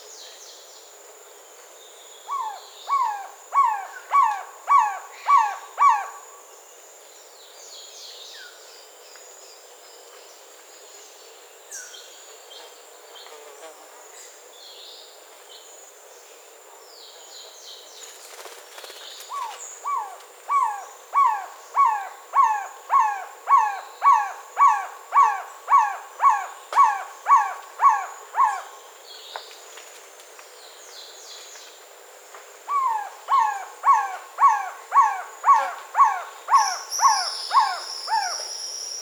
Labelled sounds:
Choco Trogon (Trogon comptus)
- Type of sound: song